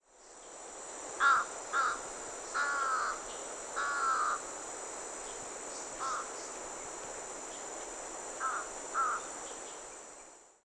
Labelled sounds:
Slender-billed Crow (Corvus enca)
- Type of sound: call, flight call
- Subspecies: compilator
- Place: Sarawak; Sri Aman Division, Batang Ai National Park, Lubang Baya field station, Malaysia
- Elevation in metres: 150
- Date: 2017-10-05 15:53
- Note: flyover of station Field Number: SWK2017 JRS 142